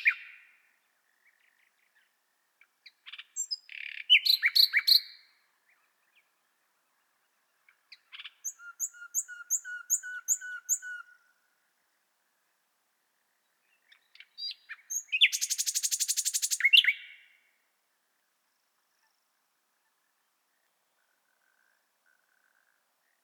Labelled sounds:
Common Nightingale (Luscinia megarhynchos)
- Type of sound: song